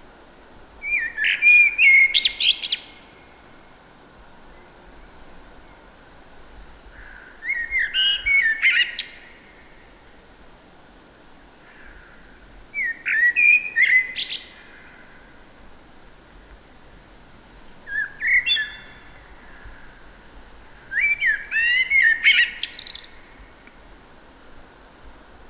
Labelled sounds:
Common Blackbird (Turdus merula)
- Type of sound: song